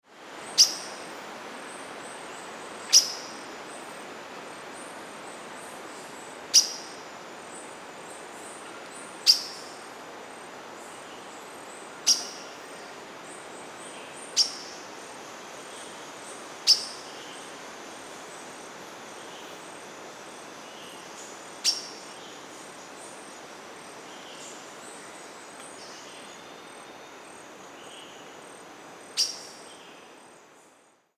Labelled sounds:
Black-tailed Leaftosser (Sclerurus caudacutus)
- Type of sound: call
- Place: Mont Itoupé, French Guiana
- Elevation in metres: 570
- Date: 2010-10-09